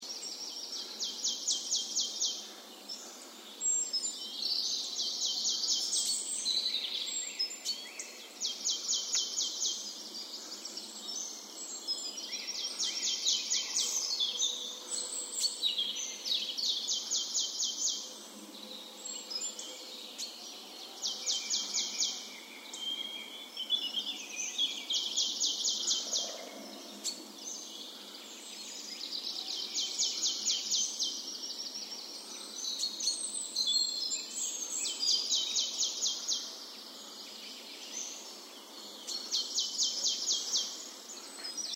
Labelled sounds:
Marsh Tit (Poecile palustris)
- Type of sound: song
- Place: Béruges, Vienne, Poitou-Charentes, France
- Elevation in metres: 130
- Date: 2015-04-11 07:30
- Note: Mixed forest, mainly oaks